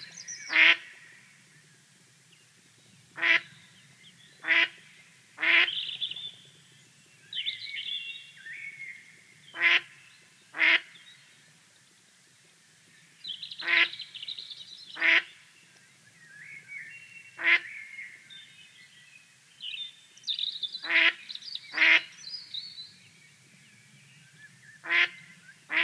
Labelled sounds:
Mallard (Anas platyrhynchos)
- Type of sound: call